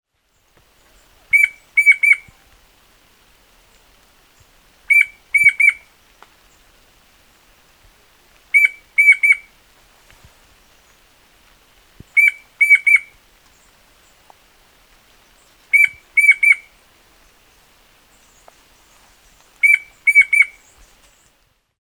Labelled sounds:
Urubamba Antpitta (Grallaria occabambae)
- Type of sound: song
- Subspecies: marcapatensis
- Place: Wayqecha, Manu Road, Cusco, Peru
- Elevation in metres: 3000
- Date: 2011-09-19 16:28
- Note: After playback of two-noted song. Perched 1 m. off ground in mossy tangle